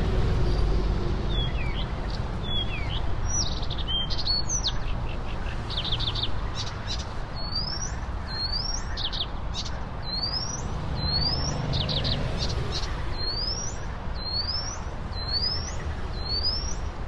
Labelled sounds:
Blyth's Reed Warbler (Acrocephalus dumetorum)
- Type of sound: song